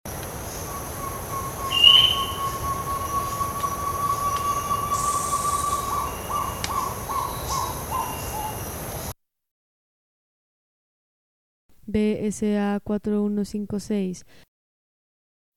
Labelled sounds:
Short-tailed Antthrush (Chamaeza campanisona)